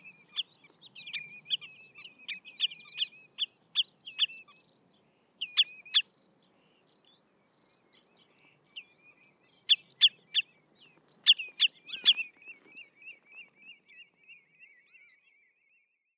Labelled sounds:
Wood Sandpiper (Tringa glareola)
- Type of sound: call
- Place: Daviaud lim027, France
- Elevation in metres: 0
- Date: 2023-04-25 12:12